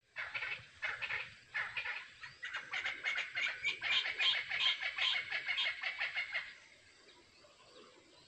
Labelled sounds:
Hildebrandt's Spurfowl (Pternistis hildebrandti)
- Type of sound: call
- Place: Mandegee farm, oloitoktok, Kenya
- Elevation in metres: 1500
- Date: 2022-05-11 18:27